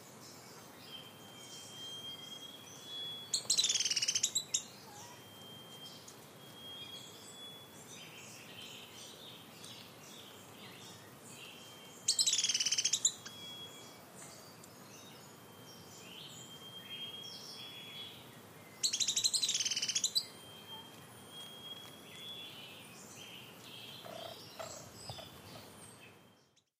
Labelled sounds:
Mottle-cheeked Tyrannulet (Phylloscartes ventralis)
- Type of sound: song